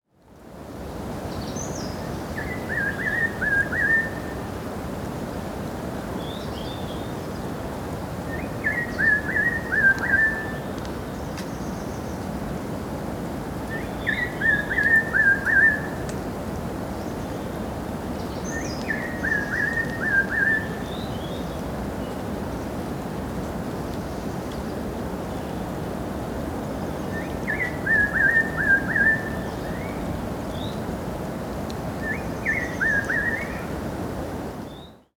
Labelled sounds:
Spotted Laughingthrush (Ianthocincla ocellata)
- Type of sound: song
- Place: near Ghopte, Bagmati, Central Region, Nepal
- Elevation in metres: 3400
- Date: 2023-03-08 08:30